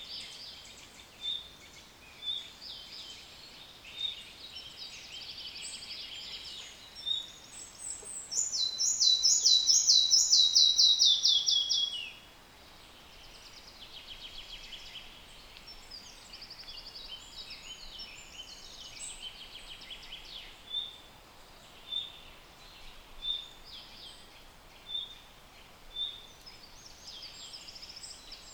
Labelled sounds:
Red-breasted Flycatcher (Ficedula parva)
- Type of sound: song